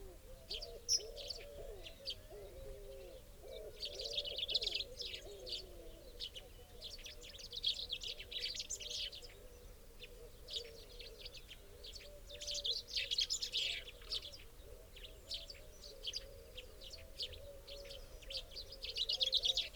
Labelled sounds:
Common Chaffinch (Fringilla coelebs)
- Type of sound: subsong